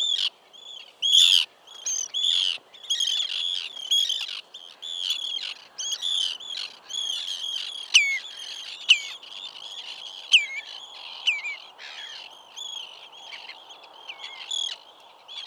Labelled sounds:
Arctic Tern (Sterna paradisaea)